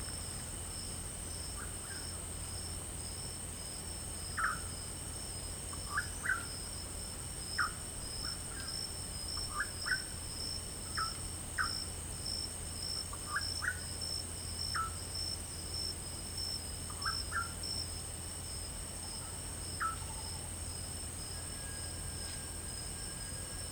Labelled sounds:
Band-tailed Nighthawk (Nyctiprogne leucopyga)
- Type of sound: song